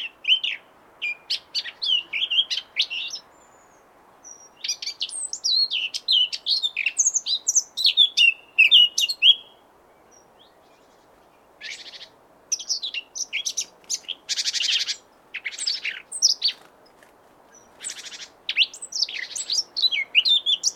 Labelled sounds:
Eurasian Blackcap (Sylvia atricapilla)
- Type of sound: song